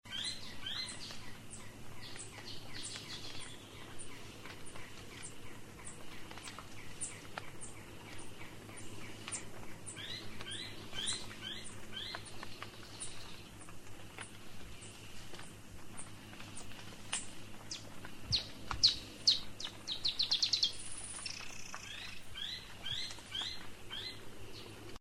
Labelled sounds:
Common Bush Tanager (Chlorospingus flavopectus)
- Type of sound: song
- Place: Abra Patricia, San Martin, Peru
- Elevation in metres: 2500
- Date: 2006-05-31 06:45